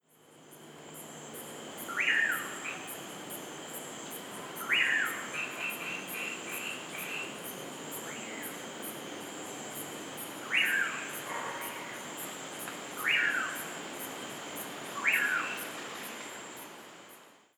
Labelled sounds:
Pauraque (Nyctidromus albicollis)
- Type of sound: song
- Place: Corregimiento de Bejuco, Chame, Panamá, Panama
- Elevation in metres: 40
- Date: 2020-03-08 19:00
- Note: MixPre 3 II / SennheiserME66-K6 ; High Pass Filter 1000Hz 6db ; Low Pass Filter 4000Hz 6db